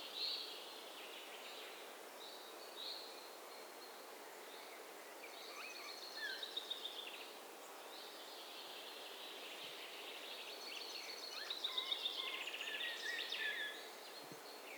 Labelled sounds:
Common Blackbird (Turdus merula)